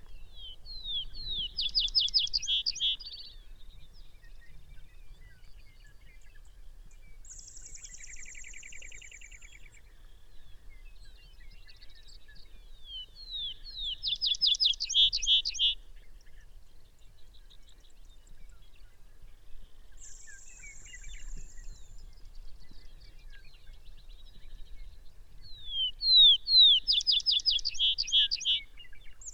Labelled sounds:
Vesper Sparrow (Pooecetes gramineus)
- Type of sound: song